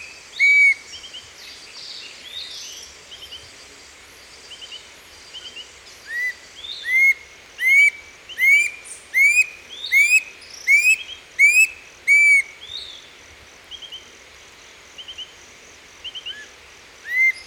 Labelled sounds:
Grey-hooded Attila (Attila rufus)
- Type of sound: song